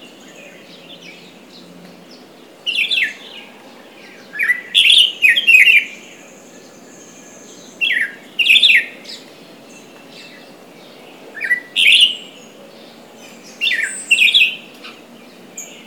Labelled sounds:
Red-whiskered Bulbul (Pycnonotus jocosus)